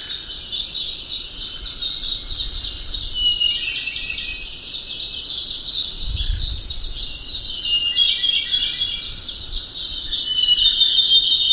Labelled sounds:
Ryukyu Robin (Larvivora komadori)